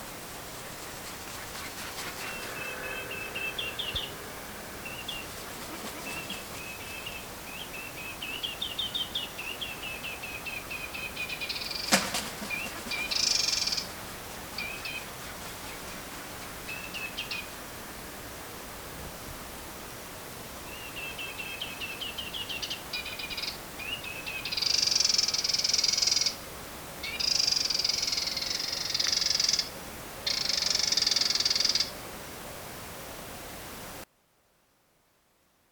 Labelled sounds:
Menetries's Warbler (Curruca mystacea)